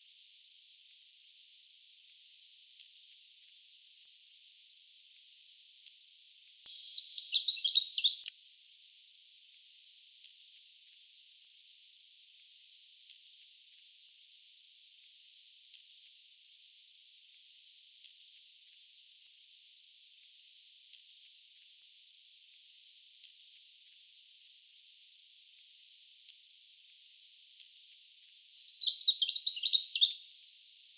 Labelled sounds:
Souimanga Sunbird (Cinnyris sovimanga)
- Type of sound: song